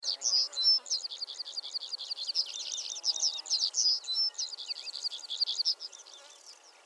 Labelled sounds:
Blyth's Pipit (Anthus godlewskii)
- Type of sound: song
- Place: Zhemchug, Tunkinsky District, Buryatiya Republits, Russian Federation
- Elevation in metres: 700
- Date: 2019-06-09 10:00